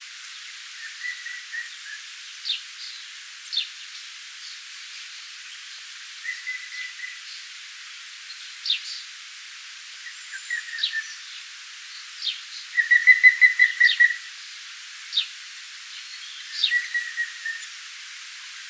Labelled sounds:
Grey-headed Woodpecker (Picus canus)
- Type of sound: song
- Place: Vulturu, Comuna Maliuc, Județul Tulcea, Romania
- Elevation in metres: 10
- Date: 2014-06-26 08:30